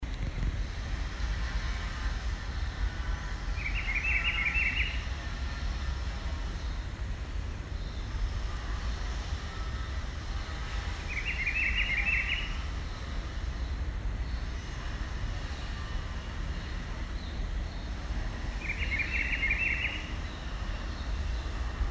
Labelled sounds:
Rufous-browed Peppershrike (Cyclarhis gujanensis)
- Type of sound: song
- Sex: male
- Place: São Paulo, São Paulo, São Paulo, Brazil
- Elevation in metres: 800
- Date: 2021-01-23 11:00
- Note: Recording equipment: iPhone 6x with external Shure MV5 microphone, SpectrumView app